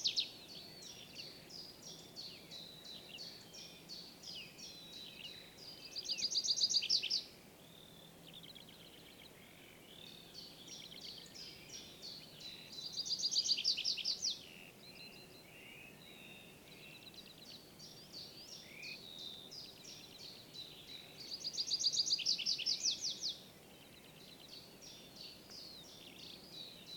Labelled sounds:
Tree Pipit (Anthus trivialis)
- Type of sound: song